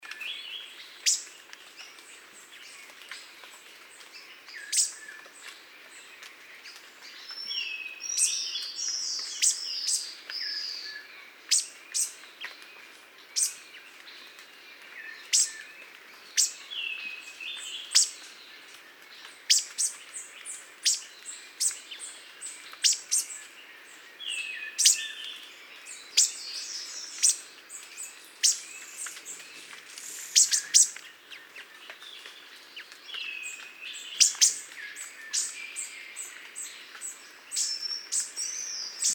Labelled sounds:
Squamate Antbird (Myrmoderus squamosus)
- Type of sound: call
- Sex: female, male
- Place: Parque do Zizo, Sao Paulo state, Brazil
- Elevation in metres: 700
- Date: 2006-11-10 05:53
- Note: Humid forest with bamboo - song by male and double call by female